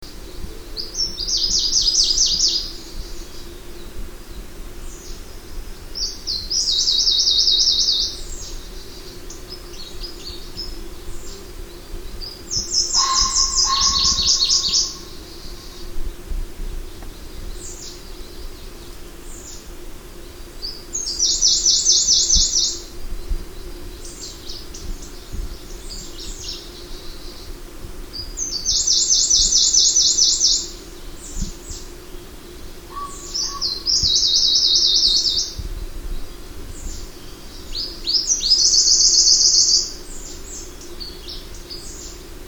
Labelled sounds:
Claudia's Leaf Warbler (Phylloscopus claudiae)
- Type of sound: song
- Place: Xialongmen National Forest Reserve, Beijing, China